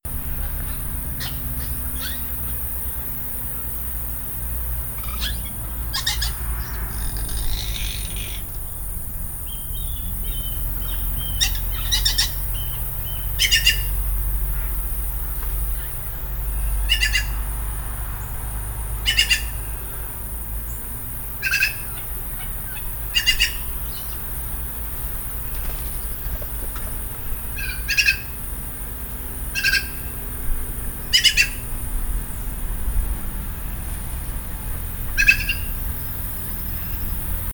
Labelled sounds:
Black-chested Jay (Cyanocorax affinis)
- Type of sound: song
- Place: Sansón Abajo, Darién, Panama
- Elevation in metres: 40
- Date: 2018-01-30 14:00
- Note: Wing flaps/whirrs at 0:24